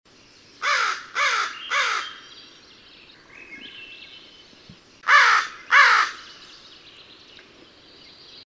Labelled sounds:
American Crow (Corvus brachyrhynchos)
- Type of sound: call
- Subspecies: hesperis
- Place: Meziadin Lake Provincial Park, British Columbia, Canada
- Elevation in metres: 260
- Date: 2014-06-25 04:55
- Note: interval shortened at 0:05